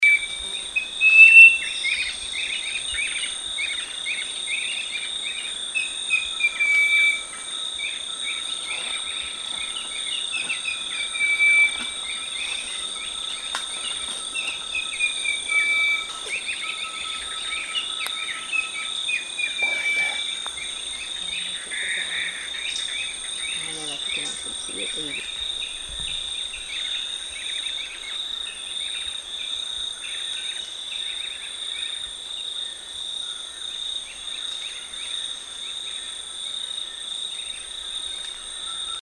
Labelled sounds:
Pale-breasted Illadopsis (Illadopsis rufipennis)
- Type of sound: call, song
- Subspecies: rufipennis
- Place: Korup National Park, Cameroon
- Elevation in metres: 100
- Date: 2012-03-29
- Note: Two birds moving through low understory